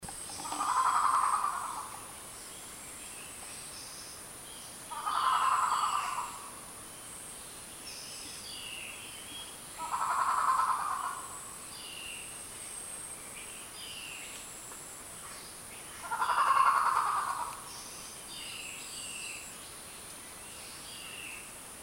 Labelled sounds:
Grey Peacock-Pheasant (Polyplectron bicalcaratum)
- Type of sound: call
- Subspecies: bicalcaratum
- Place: Kaeng Krachan National Park, KM 17, Phetchaburi, Thailand
- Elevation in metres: 340
- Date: 2012-12-15 15:10
- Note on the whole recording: Inside the forest, on a trail near the stream crossings around km 17 (location marker is a wild guess; corrections are welcome). The bird got extremely close (it gets closer near the end of the recording), maybe within 20-50 meters, but was not seen